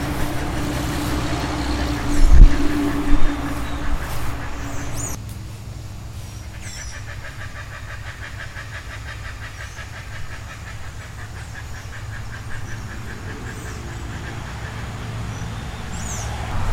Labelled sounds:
Speckled Chachalaca (Ortalis guttata)
- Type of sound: call
- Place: Villavicencio, Meta, Colombia
- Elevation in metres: 440
- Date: 2016-10-15 08:30
- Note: A small flock of about 5 individuals were heard on gallery forest. Recording distance was 15 meters